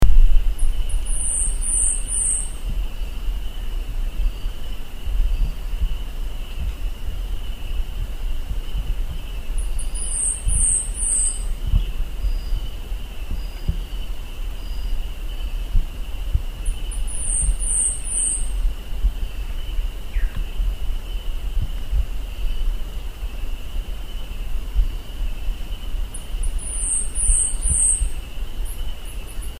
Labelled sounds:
Pectoral Sparrow (Arremon taciturnus)
- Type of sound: song
- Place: Passo de Camaragibe, Alagoas, Brazil
- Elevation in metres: 10
- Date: 2011-06-10 07:30